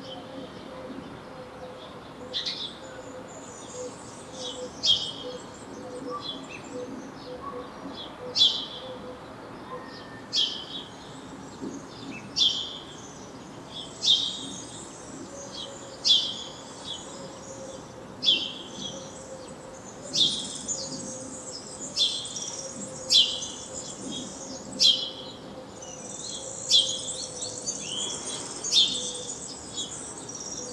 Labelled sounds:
House Sparrow (Passer domesticus)
- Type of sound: call